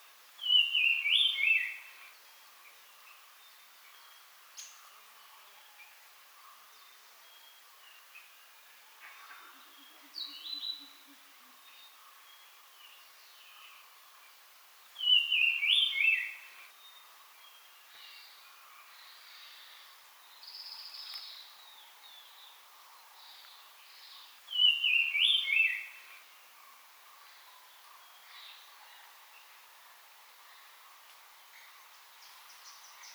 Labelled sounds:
Brown-cheeked Fulvetta (Alcippe poioicephala)
- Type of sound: call